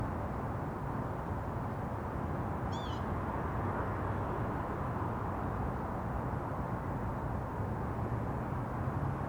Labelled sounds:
Northern Lapwing (Vanellus vanellus)
- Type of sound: nocturnal flight call
- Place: Pihlajamäki, Helsinki, Uusimaa, Finland
- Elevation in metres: 40
- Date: 2020-09-14 20:51